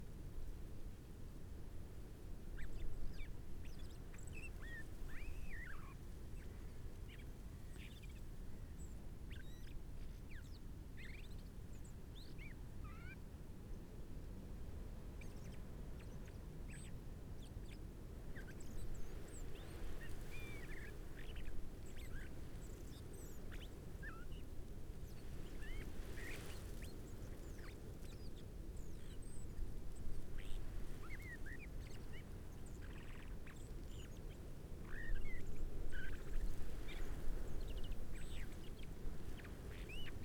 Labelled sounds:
Common Blackbird (Turdus merula)
- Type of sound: song, subsong
- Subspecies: merula
- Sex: male
- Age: adult
- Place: Ryedale District (near Helperthorpe), North Yorkshire, England, United Kingdom
- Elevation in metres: 90
- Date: 2020-11-15 07:13
- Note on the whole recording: Blackbird subsong ... dpa 4060s in parabolic to MixPre3 ... not edited ... background noise ... rain